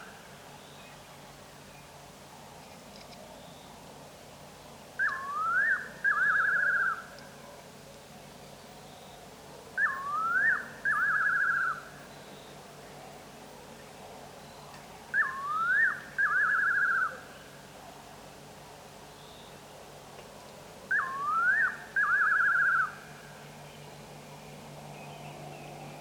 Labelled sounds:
Fiery-necked Nightjar (Caprimulgus pectoralis)
- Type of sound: call